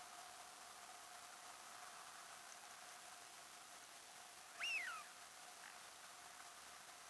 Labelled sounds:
Eurasian Wigeon (Mareca penelope)
- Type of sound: call
- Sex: male
- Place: Tacumshin Lake (East End), County Wexford, Ireland
- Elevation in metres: 0
- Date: 2024-01-13 17:00
- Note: One big call typical